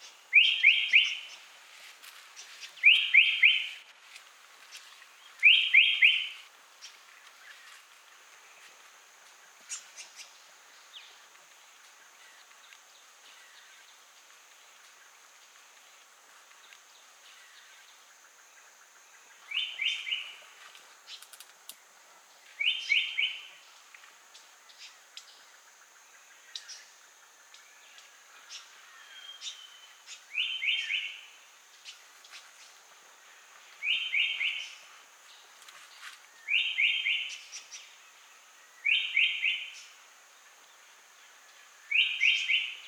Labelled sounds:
Dusky Long-tailed Cuckoo (Cercococcyx mechowi)